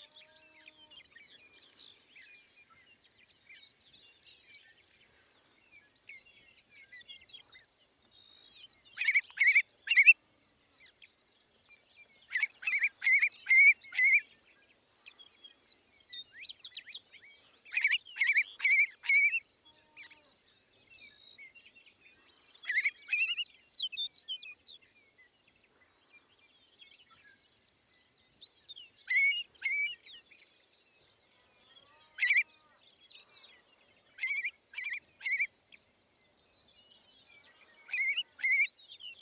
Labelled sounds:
Long-billed Curlew (Numenius americanus)